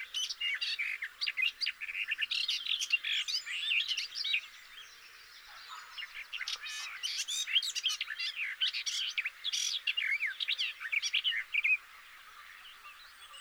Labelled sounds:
Garden Warbler (Sylvia borin)
- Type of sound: song